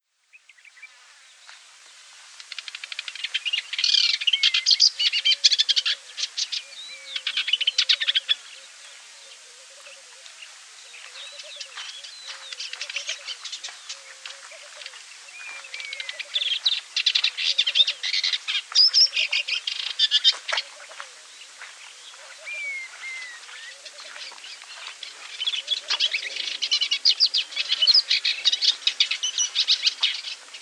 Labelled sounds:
Sykes's Warbler (Iduna rama)
- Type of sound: song
- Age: adult
- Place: Bahmani, Minab, Hormozgan Province, Iran
- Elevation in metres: 30
- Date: 2019-05-06 09:00